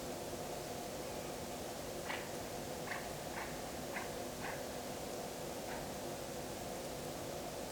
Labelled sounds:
Common Moorhen (Gallinula chloropus)
- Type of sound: flight call, nocturnal flight call
- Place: Wijk bij Duurstede, Utrecht, Netherlands
- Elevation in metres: 4
- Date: 2020-03-18 2:59
- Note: Nocturnal migration. Recorded from backyard. Olympus LS12 with 2 Primo EM172 mics. ID: see e.g. XC535675